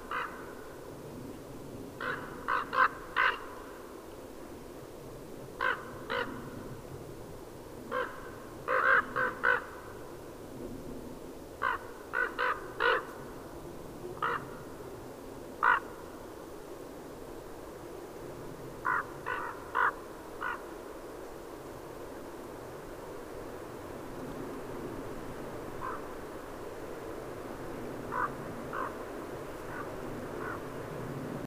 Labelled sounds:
Northern Raven (Corvus corax)